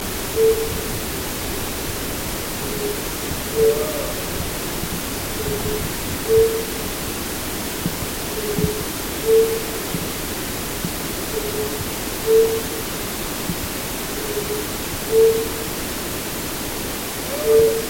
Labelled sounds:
Flammulated Owl (Psiloscops flammeolus)
- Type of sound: call
- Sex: female, male
- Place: Angeles Crest Highway, Cedar Spring Gate, San Gabriel Mountains, Los Angeles County, California, United States
- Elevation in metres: 2000
- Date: 2017-05-19 21:51
- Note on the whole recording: Natural vocalizations by a male and female flammulated owl. The lower-pitched sounds are territorial hoots by the male. Recorded in an open forest with Jeffrey Pine, Sugar pine, white fir, and canyon live oak. Equipment: Sony PCM-M10, Sennheiser ME62, and a Telinga 22 inch parabola. Edits to the file: trimmed and normalized to -3 dB